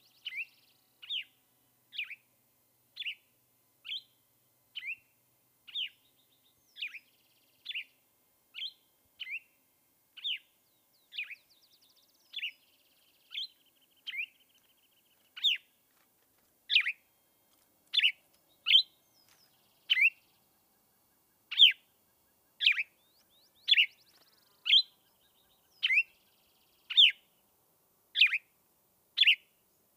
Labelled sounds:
Grey Vireo (Vireo vicinior)
- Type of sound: song